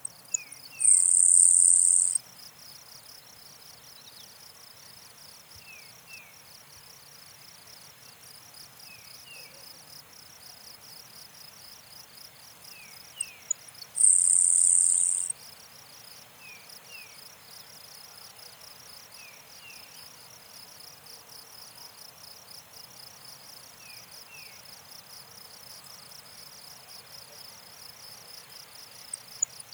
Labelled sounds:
Grasshopper Sparrow (Ammodramus savannarum)
- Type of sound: song